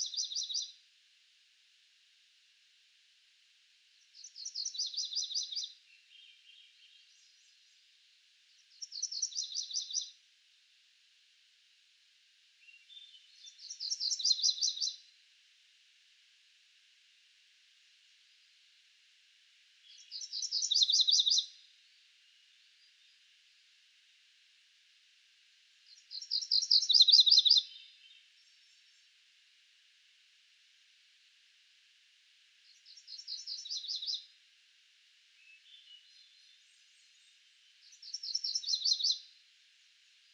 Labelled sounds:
MacGillivray's Warbler (Geothlypis tolmiei)
- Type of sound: song